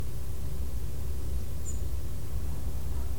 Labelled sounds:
European Robin (Erithacus rubecula)
- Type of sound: flight call, nocturnal flight call
- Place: Great Britain (near Hunmanby), North Yorkshire, England, United Kingdom
- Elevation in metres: 60
- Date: 2020-07-29 23:27